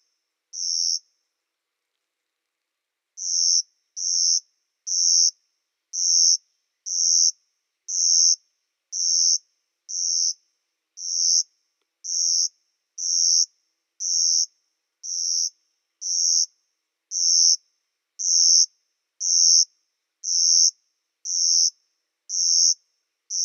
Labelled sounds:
Baikal Bush Warbler (Locustella davidi)
- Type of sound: song